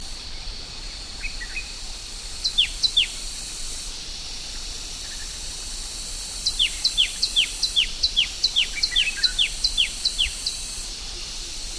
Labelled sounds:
Common Tailorbird (Orthotomus sutorius)
- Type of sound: song
- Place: Guandong province, Long Hua Yang Tai Shan, China
- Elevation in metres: 150
- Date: 2010-06-16